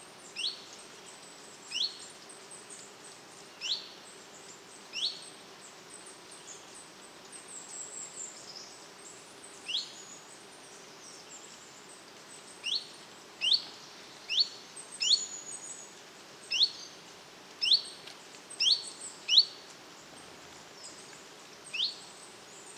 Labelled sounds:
Common Chiffchaff (Phylloscopus collybita)
- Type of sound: call